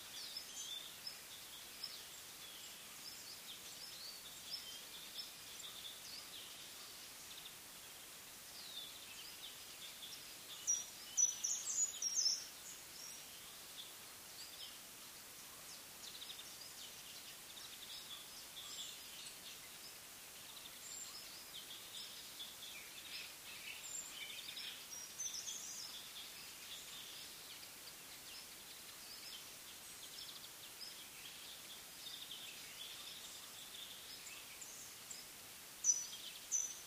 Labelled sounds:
Short-toed Treecreeper (Certhia brachydactyla)